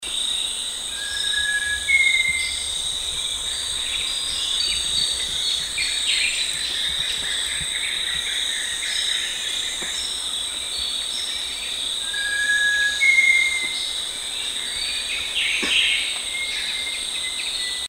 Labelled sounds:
Eastern Bearded Greenbul (Criniger chloronotus)
- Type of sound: song
- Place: Korup National Park, Cameroon
- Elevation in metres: 100
- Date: 2012-03-29
- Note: singing and moving about upper middle canopy